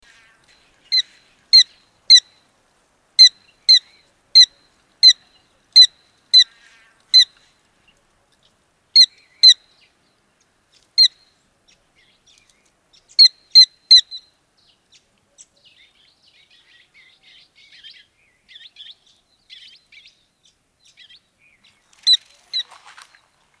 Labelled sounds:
Grey-capped Social Weaver (Pseudonigrita arnaudi)
- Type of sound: call
- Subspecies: australoabyssinicus
- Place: Mega - Magado Road, Ethiopia
- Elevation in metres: 1600
- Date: 2015-01-06 14:00
- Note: calls from one of the same flock as in XC269112